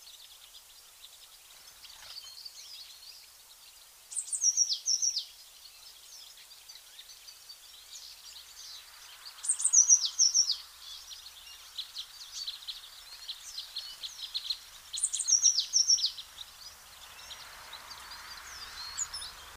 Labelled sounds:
Eurasian Blue Tit (Cyanistes caeruleus)
- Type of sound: call